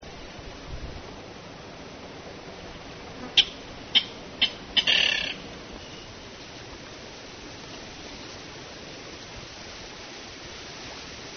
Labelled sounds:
King Rail (Rallus elegans)
- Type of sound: call, song
- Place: Back Bay National Wildlife Refuge, Virginia, United States
- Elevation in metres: 1
- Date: 2002-06-06 08:00